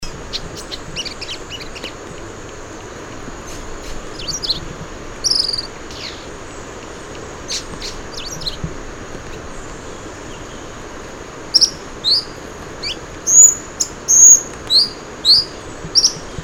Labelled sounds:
Scaly-breasted Hummingbird (Phaeochroa cuvierii)
- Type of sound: song
- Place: Chilamate, Sarapiquí, Heredia, Costa Rica
- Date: 2010-06-20 6:18